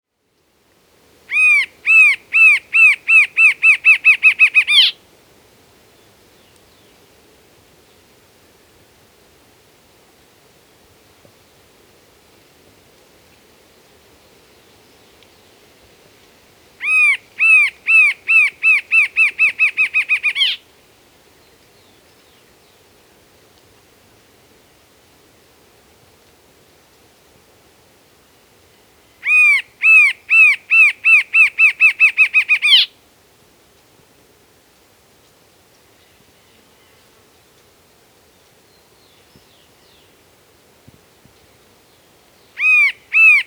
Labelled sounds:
Rufous-winged Antshrike (Thamnophilus torquatus)
- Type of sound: song
- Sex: male
- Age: adult
- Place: Andaraí, State of Bahia, Brazil
- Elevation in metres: 850
- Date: 2020-02-23 08:00